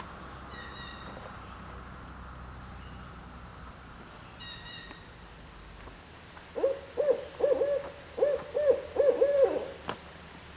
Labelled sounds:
Barred Owl (Strix varia)
- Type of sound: call
- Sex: male
- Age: adult
- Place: WSP Homestead, Wyalusing (near Prairie du Chien), Crawford County, Wisconsin, United States
- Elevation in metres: 340
- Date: 2019-08-23 08:23
- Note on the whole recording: Mixed evergreen and deciduous forest, upland bluff above river. Male barred owl elevation of 12 meters in cottonwood mobbed by passerines. Equipment: Sony ICD-AX412. Recording trimmed with Audacity SW